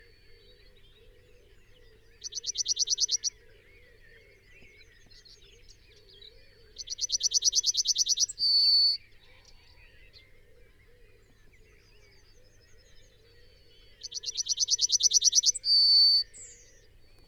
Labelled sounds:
Yellowhammer (Emberiza citrinella)
- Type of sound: song
- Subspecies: citrinella
- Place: Ryedale District, (near Helperthorpe), North Yorkshire, England, United Kingdom
- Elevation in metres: 80
- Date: 2020-05-08 04:41